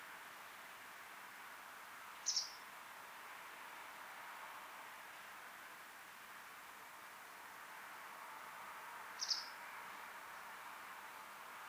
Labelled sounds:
White Wagtail (Motacilla alba)
- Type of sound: call, flight call, nocturnal flight call
- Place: Rochefort, Charente-Maritime, Nouvelle-Aquitaine, France
- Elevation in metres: 10
- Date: 2022-11-28 20:30